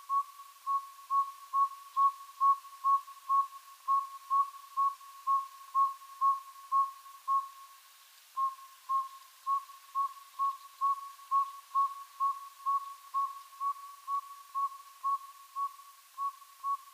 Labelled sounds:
Northern Saw-whet Owl (Aegolius acadicus)